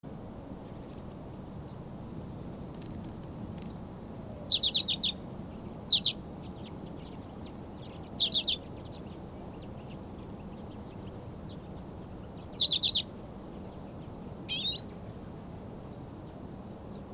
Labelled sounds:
Common Redpoll (Acanthis flammea)
- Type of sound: call
- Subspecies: flammea
- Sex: female
- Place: Cheboksary, gorod Cheboksary, Республика Чувашская - Чувашия, Russian Federation
- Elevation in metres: 190
- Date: 2018-01-19 09:30